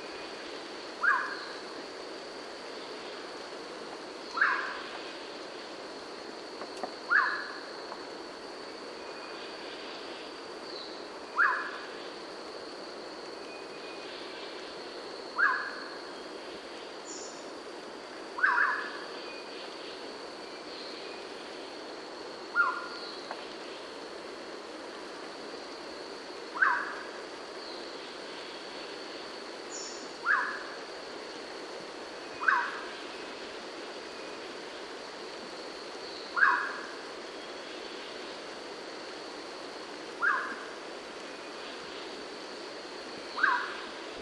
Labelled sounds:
New Caledonian Friarbird (Philemon diemenensis)
- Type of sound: call